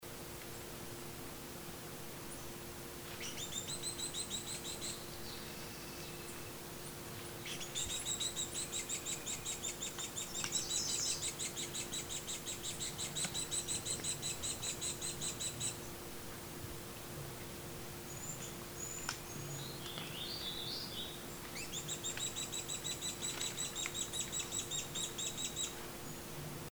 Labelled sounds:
Barred Becard (Pachyramphus versicolor)
- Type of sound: begging call
- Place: Napo: "Estación Científica Guaycuyacu", ca. 3 km S Cosanga, Ecuador
- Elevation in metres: 2110
- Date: 2010-08-18 10:00